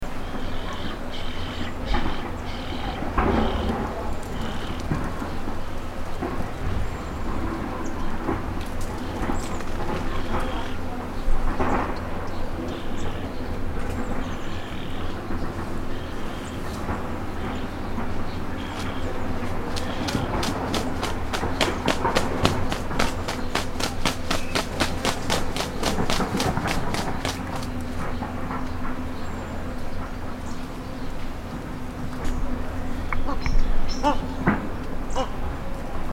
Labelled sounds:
Crested Ibis (Nipponia nippon)
- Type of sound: begging call, call
- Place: fields north of Changqing town, Shaanxi, China
- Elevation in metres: 1100
- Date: 2012-06-23 16:30
- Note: Calls of an adult in its nesting tree at the back of someone's house and the chicks it is feeding making quiet begging calls and flapping their wings